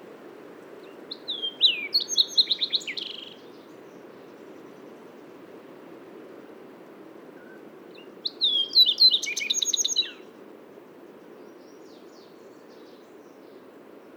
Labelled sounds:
Thick-billed Fox Sparrow (Passerella megarhyncha)
- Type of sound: song